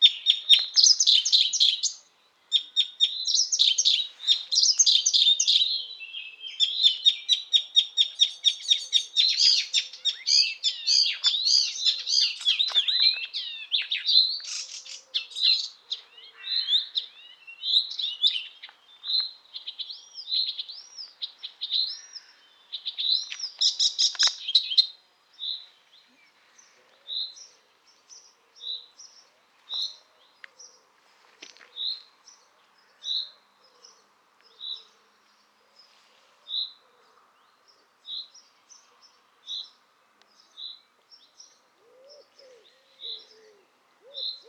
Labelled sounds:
Icterine Warbler (Hippolais icterina)
- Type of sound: song